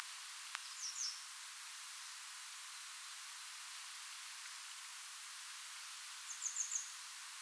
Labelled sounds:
Grey Wagtail (Motacilla cinerea)
- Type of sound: song
- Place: Rechka Mishiha village at Baikal Ringing Station, Tankhoy, Irkutsk, Russian Federation
- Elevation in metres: 461
- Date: 2018-05-26 06:28